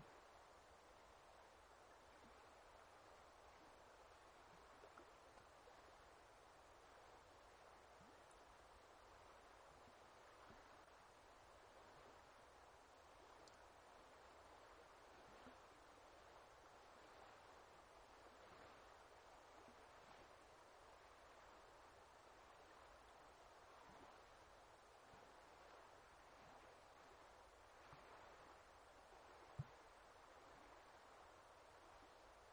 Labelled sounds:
Northern Raven (Corvus corax)
- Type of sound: call